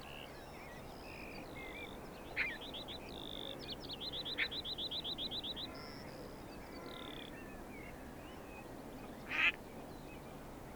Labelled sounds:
Gadwall (Mareca strepera)
- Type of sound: call